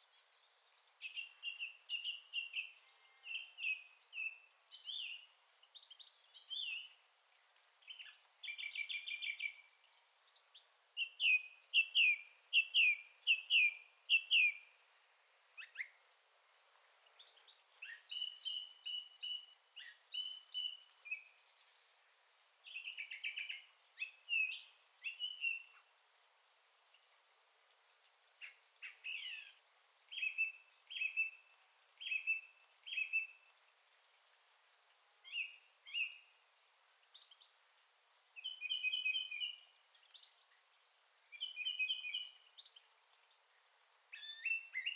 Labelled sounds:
Song Thrush (Turdus philomelos)
- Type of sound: song